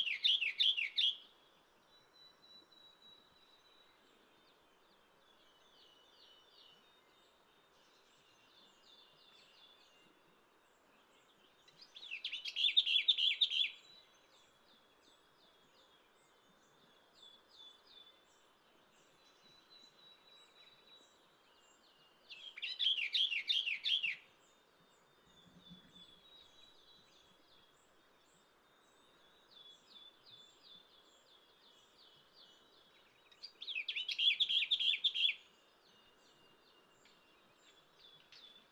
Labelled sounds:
Lesser Whitethroat (Curruca curruca)
- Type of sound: song